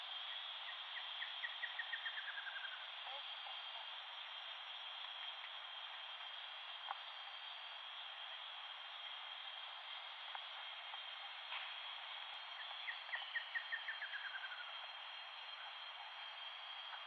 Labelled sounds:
Scarlet-rumped Trogon (Harpactes duvaucelii)
- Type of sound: song
- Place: SAFE project, Sabah, Borneo, Malaysia
- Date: 2018-02-26 10:07
- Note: Modified using low- and high-pass filters to filter out device/environmental/human noise. Recorded at the edge of continuous, twice logged forest (once in the 70's and once in the 90's)